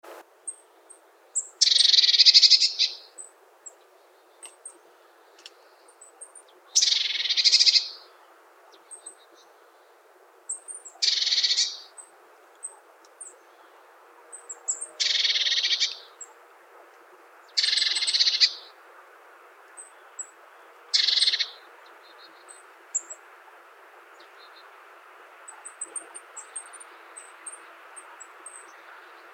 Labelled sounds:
Eurasian Blue Tit (Cyanistes caeruleus)
- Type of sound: alarm call
- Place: East of AWO-Wohnheim, Haunstetten Ost - & here Augsburger Stadtwald, Germany
- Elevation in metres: 500
- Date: 2018-01-11 10:00